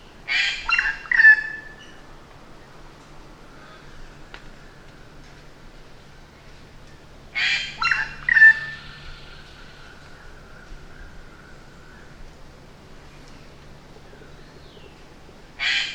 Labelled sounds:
Bornean Treepie (Dendrocitta cinerascens)
- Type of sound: song